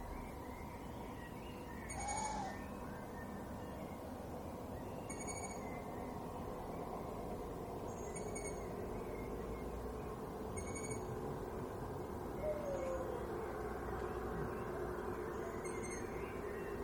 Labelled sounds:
Long-eared Owl (Asio otus)